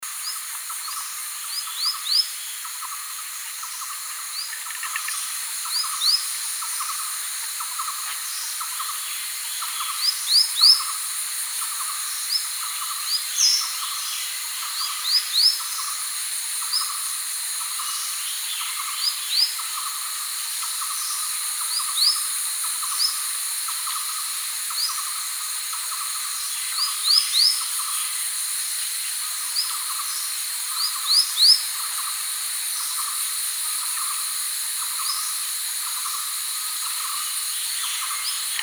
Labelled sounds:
Scarlet Minivet (Pericrocotus speciosus)
- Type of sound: call
- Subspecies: semiruber
- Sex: male
- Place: east of Ho Tuyen Lam Lake, Dalat Plateau, Lam Ha District, Lâm Đồng, Vietnam
- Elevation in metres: 1500
- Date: 2014-03-04 15:27